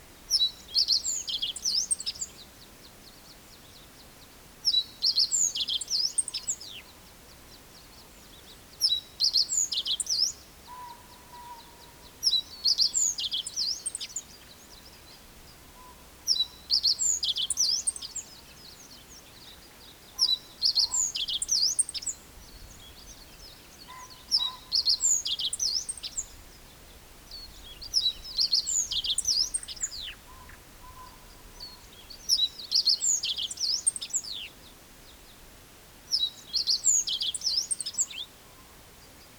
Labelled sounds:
Meadow Bunting (Emberiza cioides)